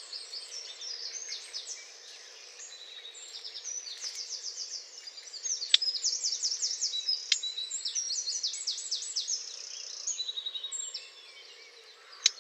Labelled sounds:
Marsh Warbler (Acrocephalus palustris)